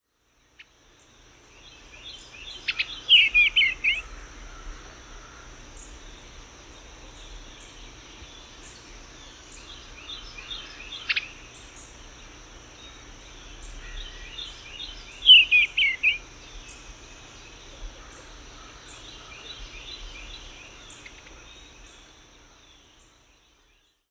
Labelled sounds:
Eastern Bluebird (Sialia sialis)
- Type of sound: song
- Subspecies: sialis
- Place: Skidaway Island, Chatham County, GA USA, United States
- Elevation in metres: 0
- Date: 2019-06-16 05:30
- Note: Capturing Bluebirds at dawn in my garden